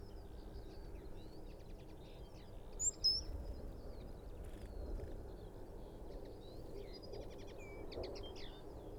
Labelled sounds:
Great Tit (Parus major)
- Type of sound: call
- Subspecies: newtoni
- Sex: male
- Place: Ryedale District, (near West Lutton), North Yorkshire, England, United Kingdom
- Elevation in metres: 160
- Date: 2019-04-12 06:52